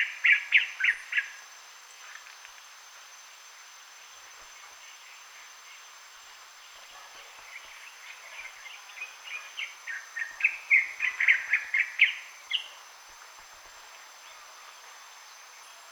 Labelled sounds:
Yellow-whiskered Greenbul (Eurillas latirostris)